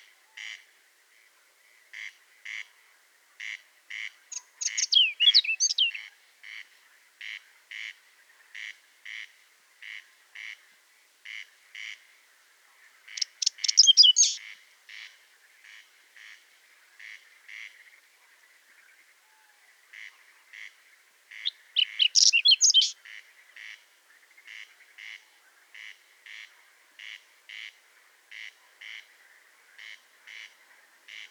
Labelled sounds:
Whinchat (Saxicola rubetra)
- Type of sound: song